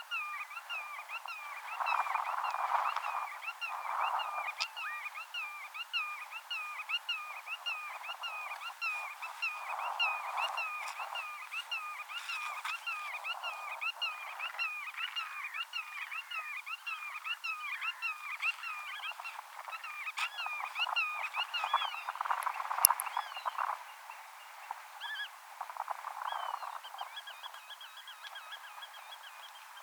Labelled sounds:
Black-tailed Godwit (Limosa limosa)
- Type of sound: song